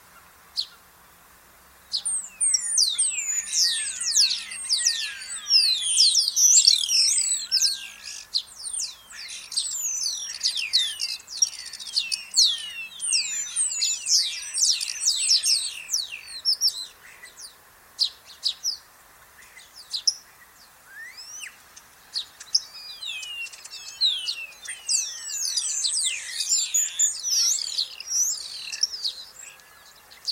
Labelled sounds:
Spotless Starling (Sturnus unicolor)